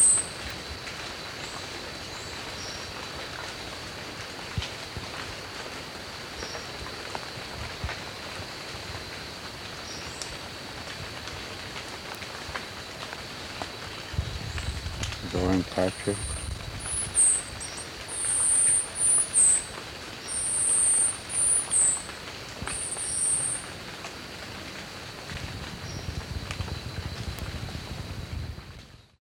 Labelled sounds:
Ecuadorian Piedtail (Phlogophilus hemileucurus)
- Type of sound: song